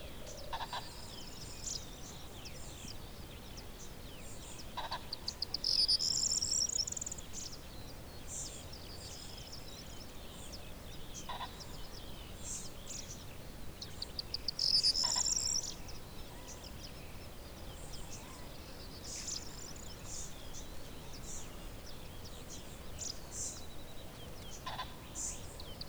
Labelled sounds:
Corn Bunting (Emberiza calandra)